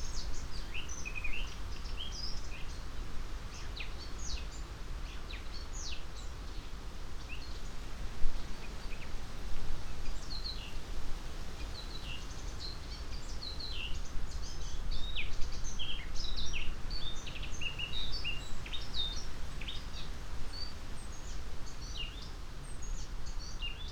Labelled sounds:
Eurasian Blackcap (Sylvia atricapilla)